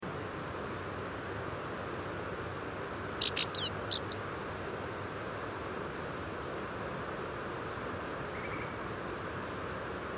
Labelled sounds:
Brown Thornbill (Acanthiza pusilla)
- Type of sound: call
- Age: adult
- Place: Latrobe, Latrobe Council, Tasmania, Australia
- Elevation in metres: 10
- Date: 2020-06-02 09:30
- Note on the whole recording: Foraging birds